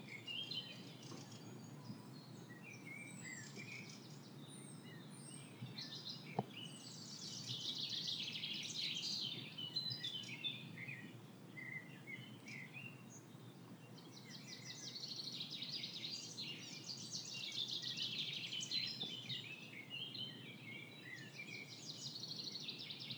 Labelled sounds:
Eurasian Blackcap (Sylvia atricapilla)